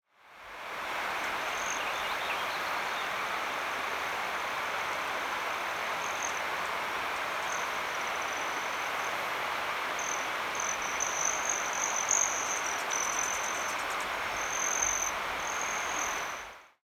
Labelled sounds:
Broad-tailed Hummingbird (Selasphorus platycercus)
- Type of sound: call, flight call
- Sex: male
- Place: Allenspark, Boulder County, Colorado, United States
- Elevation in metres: 2600
- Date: 2019-07-03 15:56
- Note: natural vocalization of two males